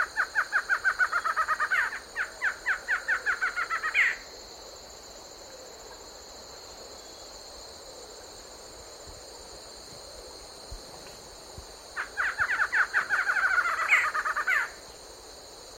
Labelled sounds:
Barred Antshrike (Thamnophilus doliatus)
- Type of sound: song